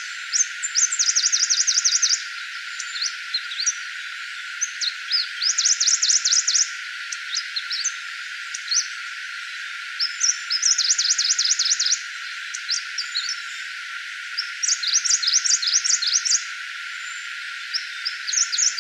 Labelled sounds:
Claudia's Leaf Warbler (Phylloscopus claudiae)
- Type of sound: song